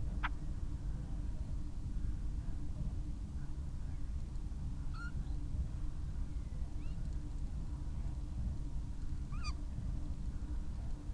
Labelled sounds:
Fieldfare (Turdus pilaris)